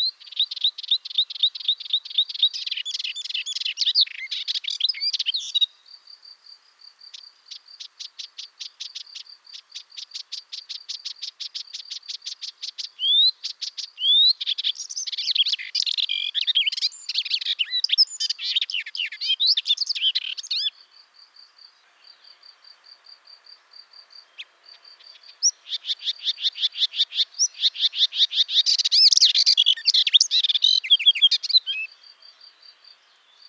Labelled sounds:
Melodious Warbler (Hippolais polyglotta)
- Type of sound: song